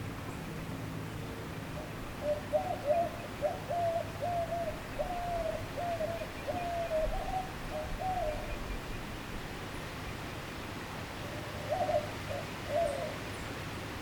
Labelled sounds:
White-winged Dove (Zenaida asiatica)
- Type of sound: song